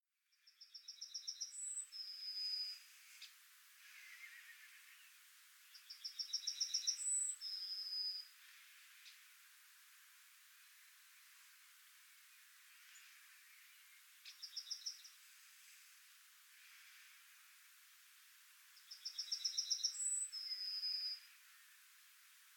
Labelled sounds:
Yellowhammer (Emberiza citrinella)
- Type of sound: song
- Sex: male
- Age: adult
- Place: Ostholstein (near Ahrensbök), Schleswig-Holstein, Germany
- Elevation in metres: 50
- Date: 2020-06-08 16:30